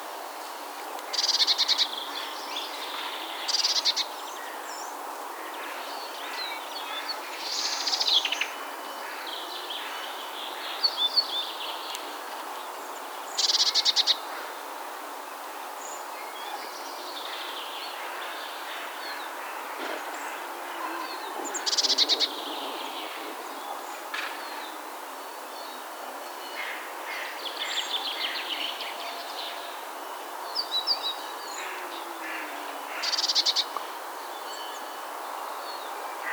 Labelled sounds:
Eurasian Blue Tit (Cyanistes caeruleus)
- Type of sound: call
- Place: Gemeinde Schlins (near Schlins), Feldkirch, Vorarlberg, Austria
- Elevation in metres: 550
- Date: 2021-02-21 10:40
- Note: one Blue Tit foraging on twigs in an apple tree, a Great Tit approaches (calls e.g. at (0:10))